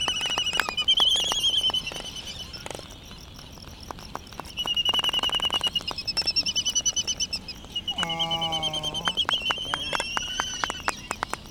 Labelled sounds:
Laysan Albatross (Phoebastria immutabilis)